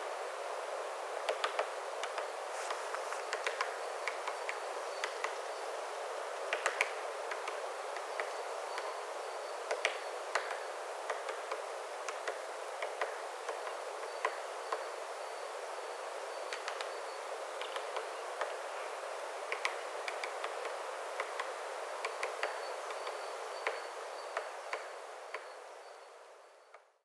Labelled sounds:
Great Spotted Woodpecker (Dendrocopos major)
- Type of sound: wood knocking